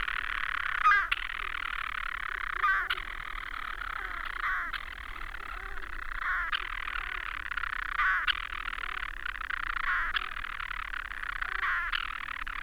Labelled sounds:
European Storm Petrel (Hydrobates pelagicus)
- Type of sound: song
- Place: Marloes and St. Brides, Pembrokeshire, Wales, United Kingdom
- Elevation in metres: 30
- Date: 2016-05-17 00:55
- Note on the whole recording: Storm petrel song ..? not filtered ... parabolic ... background noise ... plus the occasional manx shearwater landing in the background